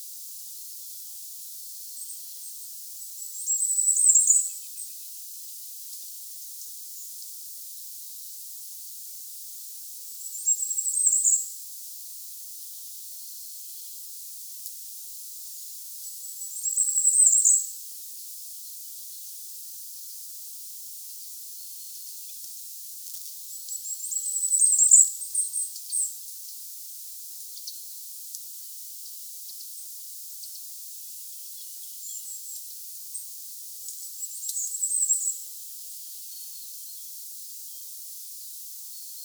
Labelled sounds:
Common Firecrest (Regulus ignicapilla)
- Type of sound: song
- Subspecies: balearicus
- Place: ses Coves (near Santa Eugènia), Illes Balears, Illes Balears, Spain
- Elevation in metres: 170
- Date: 2017-05-05 19:28
- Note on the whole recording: filter-applied:highpass // recorder:ZoomH5 // microphone:AT875R // original 96k, 24-bit WAV file available from author // bird was singing 10m from ground in a pine at dusk on a clear, still evening